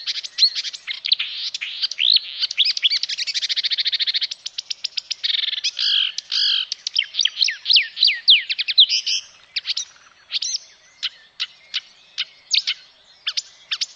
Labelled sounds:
Marsh Warbler (Acrocephalus palustris)
- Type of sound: song